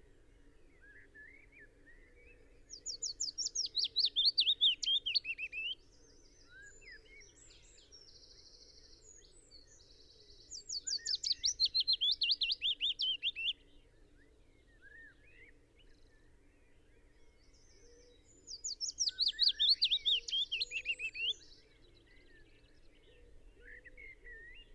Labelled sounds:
Willow Warbler (Phylloscopus trochilus)
- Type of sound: song